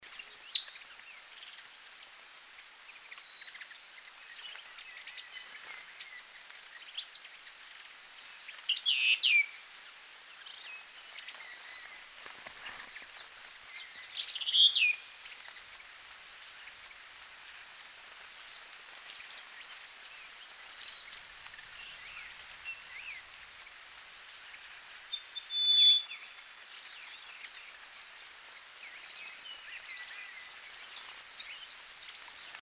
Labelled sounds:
Rufous-headed Tailorbird (Phyllergates heterolaemus)
- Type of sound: call, song
- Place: New Bataan, Compostela Valley, Davao Region, Philippines
- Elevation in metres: 1100
- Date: 2020-02-12 15:14